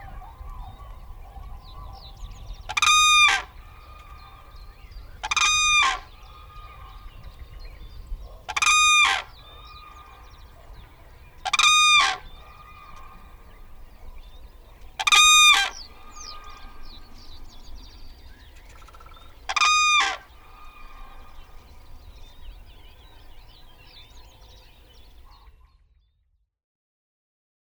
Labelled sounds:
Common Crane (Grus grus)
- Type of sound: song